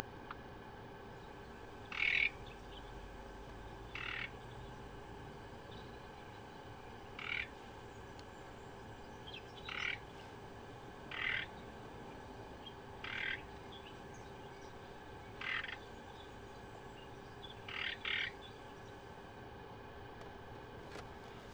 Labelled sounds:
Common Nightingale (Luscinia megarhynchos)
- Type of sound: call
- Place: Paphos, Paphos, Cyprus
- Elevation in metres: 0
- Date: 2024-04-04 09:00